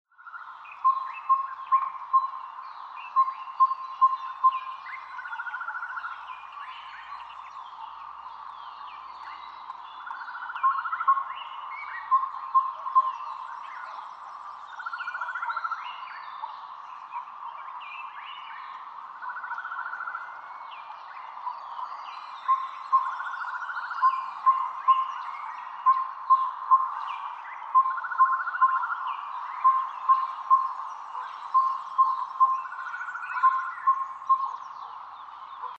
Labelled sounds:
Yellow-rumped Tinkerbird (Pogoniulus bilineatus)